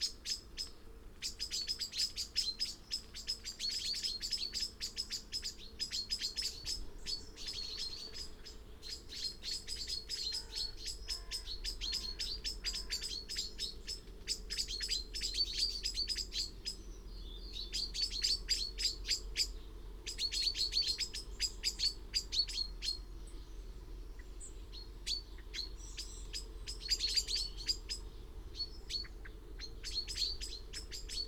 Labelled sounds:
Common Blackbird (Turdus merula)